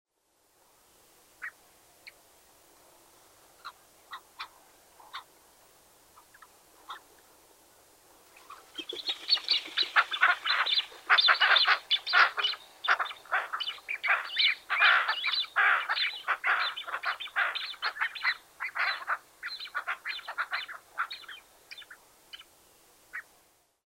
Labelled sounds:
Ashy-headed Goose (Chloephaga poliocephala)
- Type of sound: Alarm and flight calls
- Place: San Martin de Los Andes (El Hipico), Neuquen, Argentina., Argentina
- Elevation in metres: 640
- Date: 2008-03-08
- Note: 6+ individuals take of in alarm, low pitch from females, high whitles from males